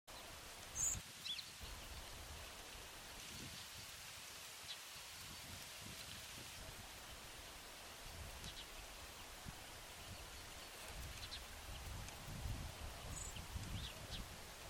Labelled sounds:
Common Blackbird (Turdus merula)
- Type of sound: call
- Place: arroyo algarbe, hinojos, huelva, andalucía, Spain
- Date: 2015-12-10